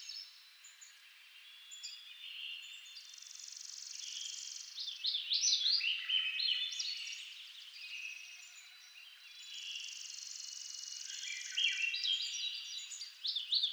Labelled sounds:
Magnolia Warbler (Setophaga magnolia)
- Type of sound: song